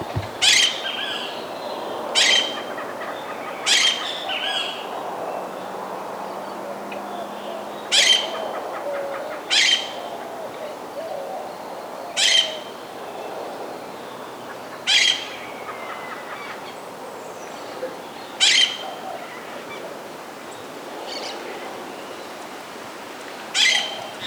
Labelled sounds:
Orange-fronted Parakeet (Eupsittula canicularis)
- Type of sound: call
- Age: adult
- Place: Lagunillas, Garabito, Provincia de Puntarenas, Costa Rica
- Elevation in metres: 60
- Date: 2024-02-11 06:00